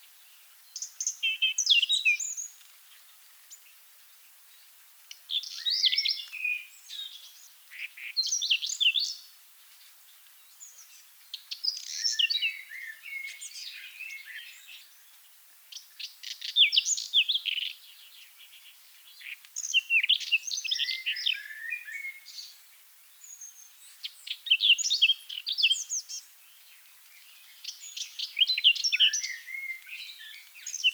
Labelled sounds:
Whinchat (Saxicola rubetra)
- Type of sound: song